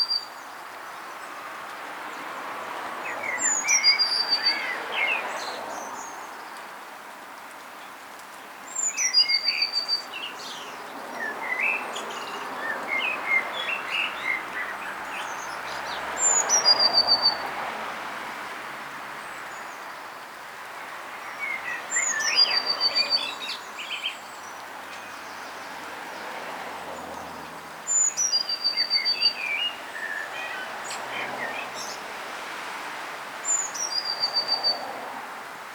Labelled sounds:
Eurasian Blue Tit (Cyanistes caeruleus)
- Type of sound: song